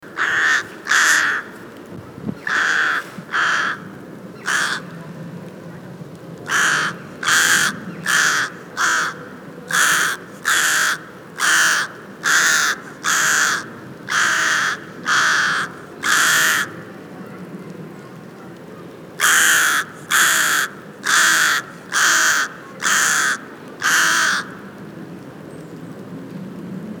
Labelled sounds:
Rook (Corvus frugilegus)
- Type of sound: call
- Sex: male
- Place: Warszawa (near Warsaw), Warszawa, Masovian Voivodeship, Poland
- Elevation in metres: 80
- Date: 2013-11-03 15:50
- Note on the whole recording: bird in head on position on the tree branch